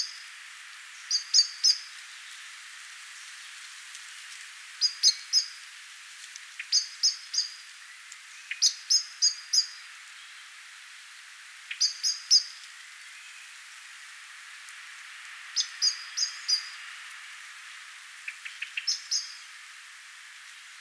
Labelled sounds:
Common Blackbird (Turdus merula)